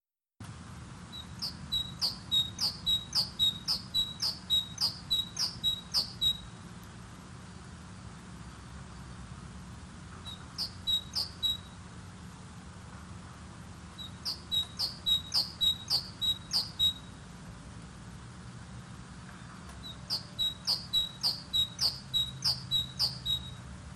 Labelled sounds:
Great Tit (Parus major)
- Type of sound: call
- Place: Valjevo, Serbia
- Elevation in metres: 200
- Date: 2019-02-15
- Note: Habitat: suburban. Recording normalized